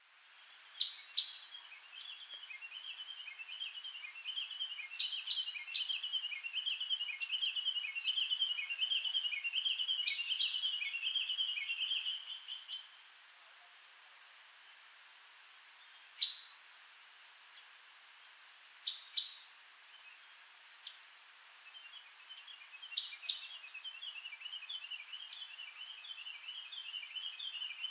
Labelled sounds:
Grey Longbill (Macrosphenus concolor)
- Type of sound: song
- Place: Parc National de la Forêt du Banco, Abidjan, Ivory Coast
- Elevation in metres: 30
- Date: 2016-07-24 09:30